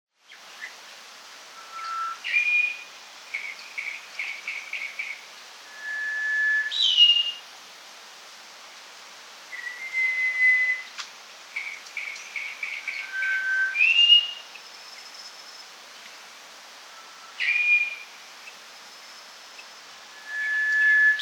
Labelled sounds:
Bougainville Bush Warbler (Horornis haddeni)
- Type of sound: song
- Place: Aiope headwaters, Kunua District, Autonomous Region of Bougainville, Papua New Guinea
- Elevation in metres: 1200
- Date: 2019-10-30 12:30